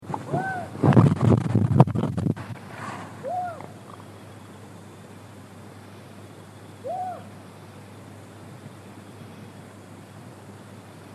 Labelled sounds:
Rufous-banded Owl (Strix albitarsis)
- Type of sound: call
- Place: Tokoaque, Madidi NP, La Paz, Bolivia
- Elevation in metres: 1800
- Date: 2001-11-12 4:00